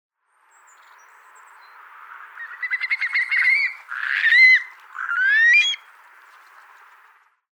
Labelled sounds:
Long-billed Curlew (Numenius americanus)
- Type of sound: call
- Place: Seacoast Dr, Imperial Beach, San Diego Co, California, United States
- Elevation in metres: 0
- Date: 2012-02-14 10:20
- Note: in the estuary